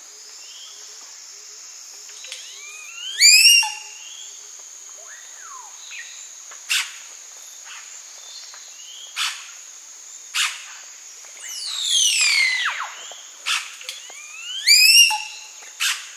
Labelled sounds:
Casqued Oropendola (Cacicus oseryi)